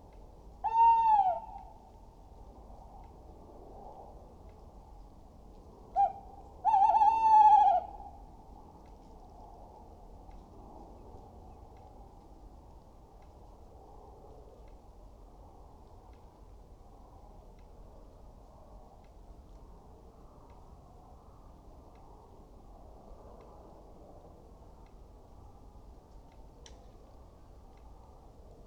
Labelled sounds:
Tawny Owl (Strix aluco)